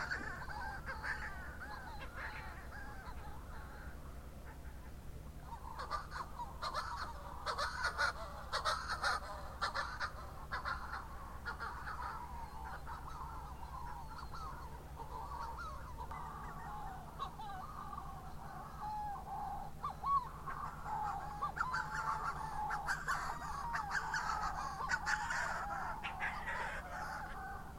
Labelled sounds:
Manx Shearwater (Puffinus puffinus)
- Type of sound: call
- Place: Ards, Northern Ireland, United Kingdom
- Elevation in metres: 10
- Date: 2014-08-01 01:30
- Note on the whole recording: Manx Shearwaters calling in darkness above breeding burrows among waist-high vegetation consisting of bracken and Himalayan Balsam. Male and female calls, although proven by research to be subtly different [James, Paul C, 1985, The vocal behaviour of the Manx Shearwater, Zeitschrift fur Tierpsychologie 67: 269-283] are challenging when an inexperienced recordist is tested in total darkness among many whirling, calling birds! Males are higher-pitched than females. Immature birds are responsible for the majority of the calling (Neville McKee. pers obs). Male calling predominates at ground level and female calling predominates in flight (James, op cit). The caterwauling concert is a result of non-breeders visiting a colony and attempting to locate a vacant burrow (in the case of males) or find a mate who happens to have a burrow (in the case of females). For this reason, most calls from ground level are given by males; most airborne callers are females. The communication is designed to bring prospective partners into contact. I found that the sheer variation in sounds made it difficult to always make an equivocal distinction between males and females. However, many did seem to be distinguishable. Although how do I know for sure? Male voices were 'more melodic', the notes were more clearly enunciated (and fairly leisurely) and the nicest of them had a 'laughing gas' quality. Female voices were hoarse and asthmatic and the notes often seemed to accelerate and increase in volume. In this recording I have attempted to annotate some of the calls and speculate that the following timestamps might refer to each sex: female 0:06 (for next four seconds); male 0:28 (for next seven seconds); female 0:57 (until end of first minute); female 1:03 (for next two seconds); male 1:20 (for next four seconds); female 1:40 (for next four seconds); male 1:48 (until, four seconds later, clip ends). Further calls can be heard at XC189575 and XC18981